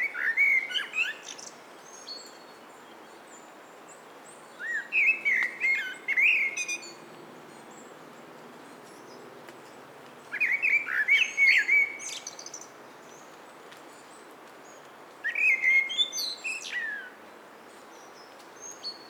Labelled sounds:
Common Blackbird (Turdus merula)
- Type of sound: song